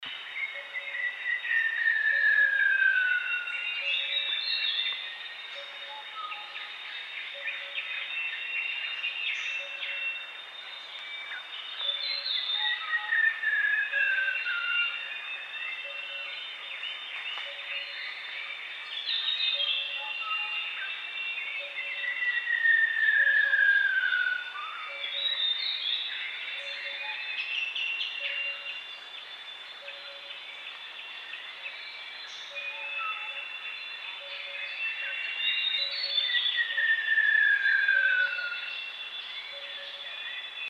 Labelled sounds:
Red-tailed Bristlebill (Bleda syndactylus)
- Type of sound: song
- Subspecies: woosnami
- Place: N of road, east of Rondo Resort, Kakamega Forest, Kenya
- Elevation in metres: 1600
- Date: 2018-11-24 06:51